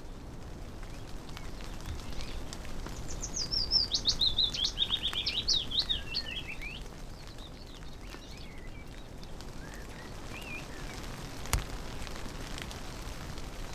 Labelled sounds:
Willow Warbler (Phylloscopus trochilus)
- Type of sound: song